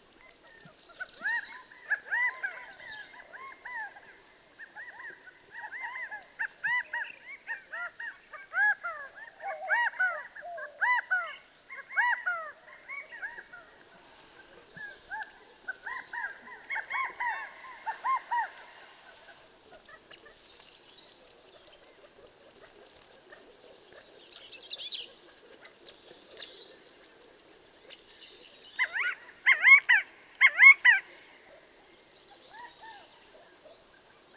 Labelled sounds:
California Quail (Callipepla californica)